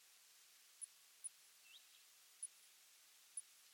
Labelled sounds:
Willow Warbler (Phylloscopus trochilus)
- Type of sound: nocturnal flight call
- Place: Solsonès (near Solsona), Lleida, Catalunya, Spain
- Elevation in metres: 700
- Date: 2021-04-14 02:30